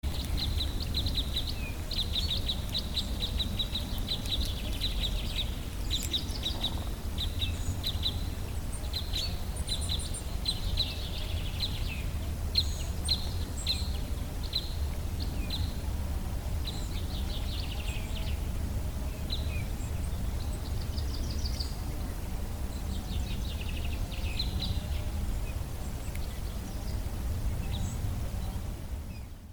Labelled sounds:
Red Crossbill (Loxia curvirostra)
- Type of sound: flight call
- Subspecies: curvirostra
- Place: Haut-Jura, Divonne, Ain, France
- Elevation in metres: 1400
- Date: 2012-07-03 08:00